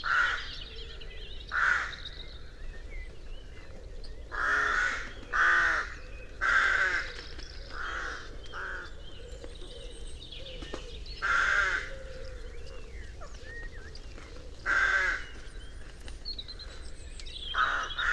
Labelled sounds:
Rook (Corvus frugilegus)